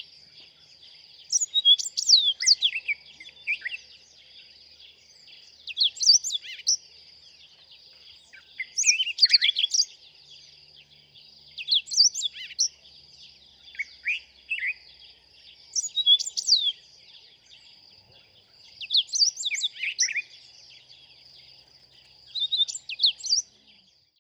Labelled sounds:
Yellow-fronted Canary (Crithagra mozambica)
- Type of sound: song